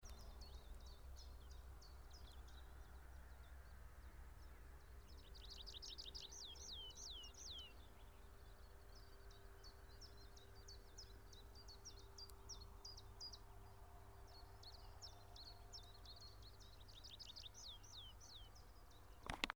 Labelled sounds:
Tree Pipit (Anthus trivialis)
- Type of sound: song
- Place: Arrondissement de Morlaix (near Lannéanou), Finistere, Brittany, France
- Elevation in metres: 220
- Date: 2023-04-04 12:00